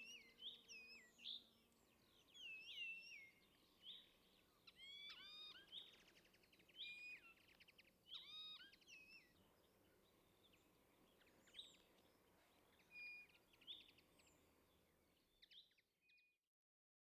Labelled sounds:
Common Linnet (Linaria cannabina)
- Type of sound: song